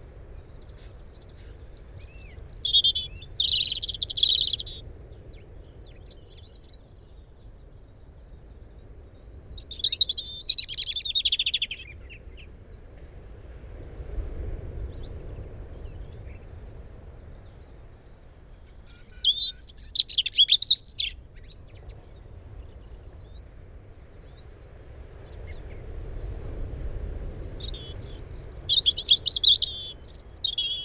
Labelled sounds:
European Robin (Erithacus rubecula)
- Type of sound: song